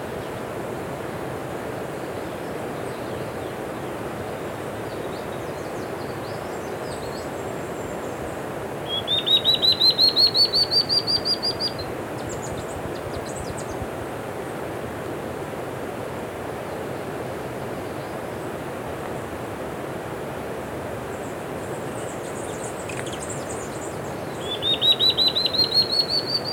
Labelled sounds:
Crescent-faced Antpitta (Grallaricula lineifrons)
- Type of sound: song